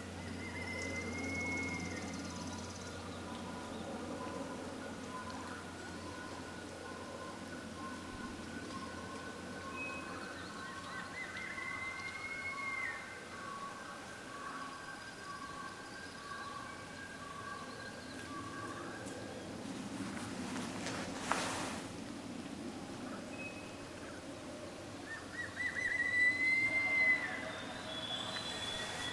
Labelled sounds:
Mountain Serpent Eagle (Spilornis kinabaluensis)
- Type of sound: call